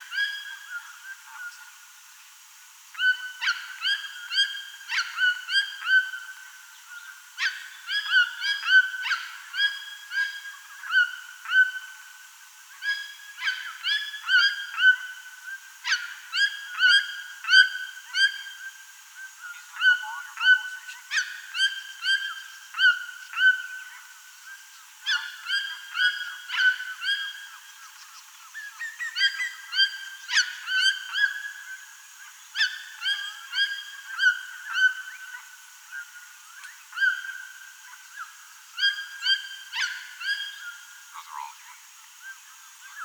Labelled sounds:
White-throated Toucan (Ramphastos tucanus)
- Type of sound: song
- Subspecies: tucanus
- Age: adult
- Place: Manaus. INPA tower on ZF-2, Brazil
- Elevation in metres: 110
- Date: 2020-03-08 08:00